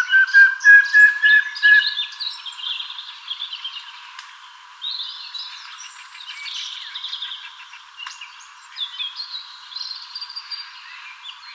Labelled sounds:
Common Blackbird (Turdus merula)
- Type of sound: song